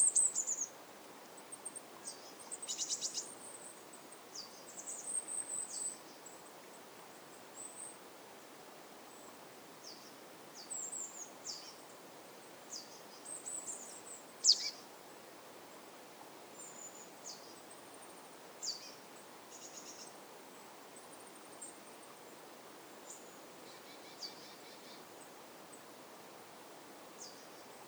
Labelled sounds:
Marsh Tit (Poecile palustris)
- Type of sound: call